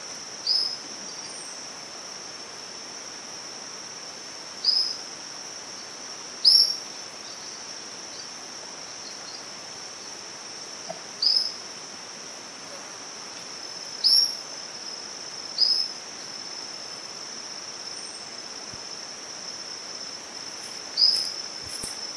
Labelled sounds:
Yellow-olive Flatbill (Tolmomyias sulphurescens)
- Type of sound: song
- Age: adult
- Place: Fazenda Grotão, Planaltina, Brasilia, Distrito Federal, Brazil
- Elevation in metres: 1000
- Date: 2022-04-09 15:47